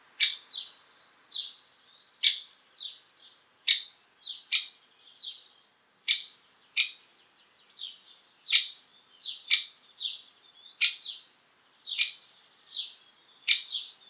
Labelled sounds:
Great Spotted Woodpecker (Dendrocopos major)
- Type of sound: call
- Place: Frankfurt am Main, Germany
- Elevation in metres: 120
- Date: 2014-05-23 05:37